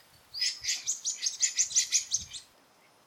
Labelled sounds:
Streaked Xenops (Xenops rutilans)
- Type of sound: song
- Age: adult
- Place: Parque Estadual Altamiro de Moura Pacheco, Goianápolis, Goiás, Brazil
- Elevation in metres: 800
- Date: 2022-08-13 9:32